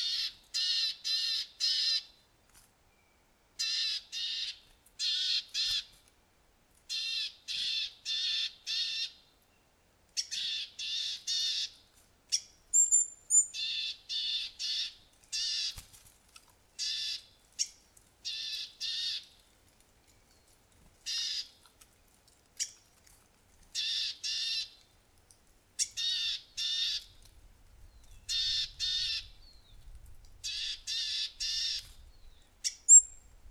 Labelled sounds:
Willow Tit (Poecile montanus)
- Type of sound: call